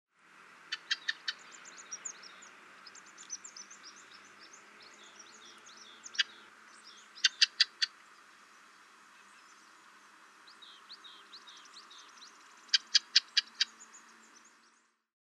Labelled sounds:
White-collared Blackbird (Turdus albocinctus)
- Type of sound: call
- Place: Sela pass area, Arrunachal Pradesh, India
- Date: 2018-04-04 07:30